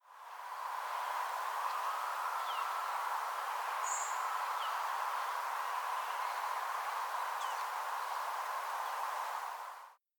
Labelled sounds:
Snow Bunting (Plectrophenax nivalis)
- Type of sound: flight call
- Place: Stockholm, Stockholm Municipality, Stockholms län, Sweden
- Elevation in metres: 40
- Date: 2020-10-25 07:30